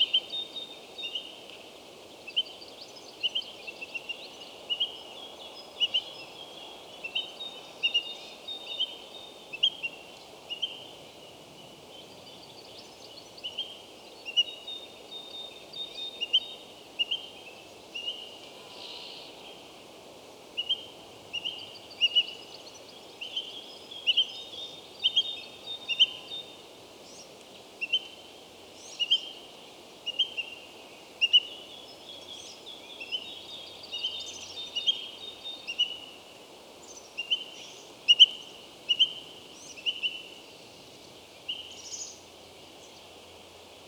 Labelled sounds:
Booted Eagle (Hieraaetus pennatus)